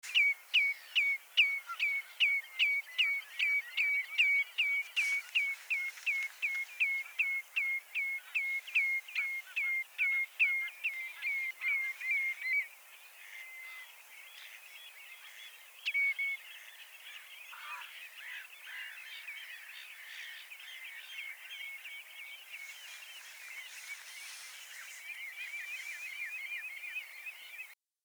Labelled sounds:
Common Redshank (Tringa totanus)
- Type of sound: call, song
- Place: Borkum Süd, Wiesenbrüterschutzgebiet am Tüskedörsee, Niedersachsen, Germany
- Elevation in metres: 0
- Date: 2019-05-19 08:53
- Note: two types of flight song, at the end (00:24) type 2